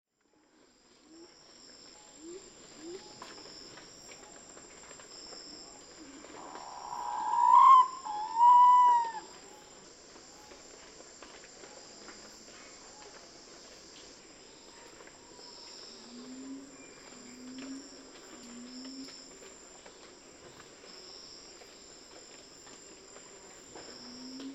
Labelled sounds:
North Moluccan Pitta (Erythropitta rufiventris)
- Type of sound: song
- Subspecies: rufiventris
- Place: Lolobata National Park, Binagara Halmahera, Indonesia
- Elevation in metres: 190
- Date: 2015-01-05 09:01